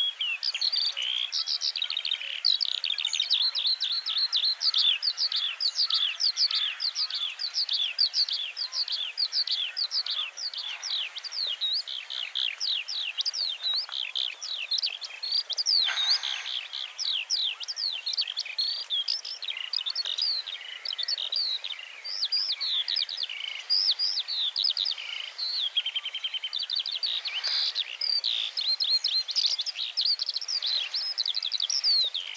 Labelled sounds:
Eurasian Skylark (Alauda arvensis)
- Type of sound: song